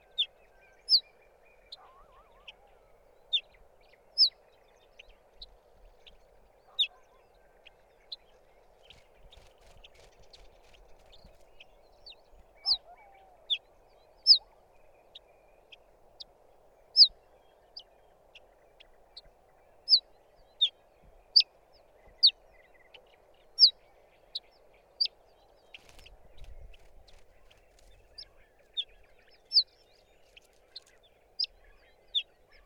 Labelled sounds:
Ortolan Bunting (Emberiza hortulana)